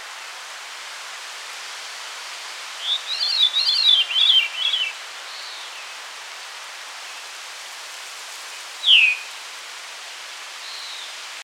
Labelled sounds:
Veery (Catharus fuscescens)